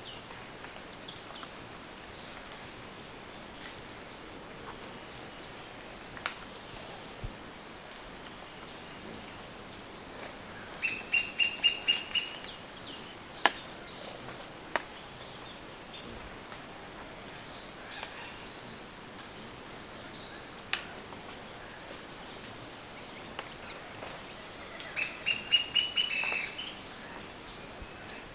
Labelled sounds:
Plumbeous-crowned Tyrannulet (Phyllomyias plumbeiceps)